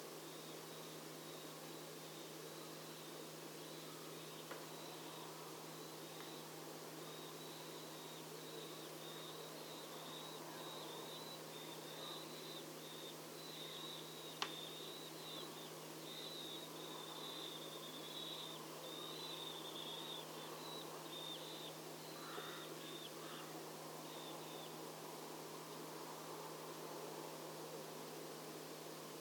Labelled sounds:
Dunlin (Calidris alpina)
- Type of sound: nocturnal flight call
- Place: Great Britain (near Ulverston), Cumbria, England, United Kingdom
- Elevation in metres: 20
- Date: 2023-05-26 03:29
- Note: 70 of 85 calls given over urban area. HP filter + amplified